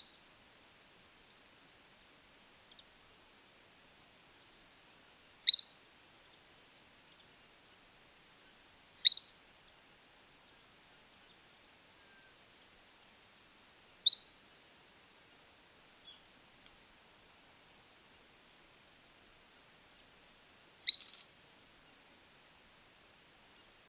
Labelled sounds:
Ochraceous Pewee (Contopus ochraceus)
- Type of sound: song